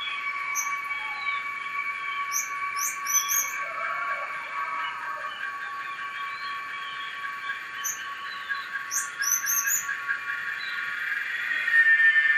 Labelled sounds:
Crowned Slaty Flycatcher (Griseotyrannus aurantioatrocristatus)
- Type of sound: song